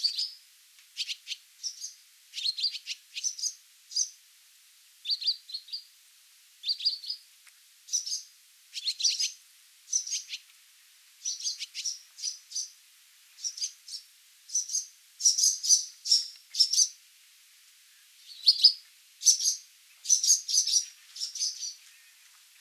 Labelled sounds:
Barn Swallow (Hirundo rustica)
- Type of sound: flight call